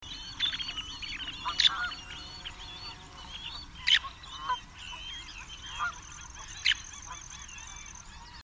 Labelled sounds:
Semipalmated Sandpiper (Calidris pusilla)
- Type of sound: call, flight call
- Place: Brigantine National Wildlife Refuge, NJ, United States
- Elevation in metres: 0
- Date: 2012-07-22 10:15